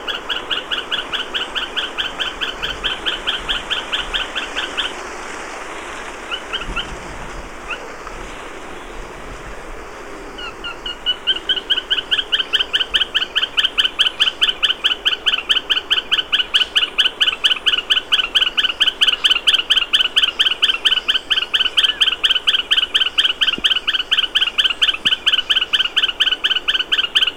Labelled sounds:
Merida Tapaculo (Scytalopus meridanus)
- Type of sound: song